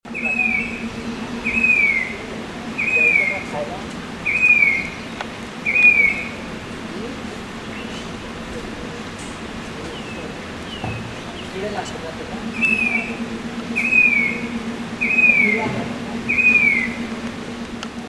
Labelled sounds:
Grey-bellied Cuckoo (Cacomantis passerinus)
- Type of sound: call
- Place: Lonavala, Pune, Maharashtra, India
- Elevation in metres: 650
- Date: 2013-06-07 12:30
- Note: Sound is extracted from handy-cam. Bird calling from Australian Pine tree canopy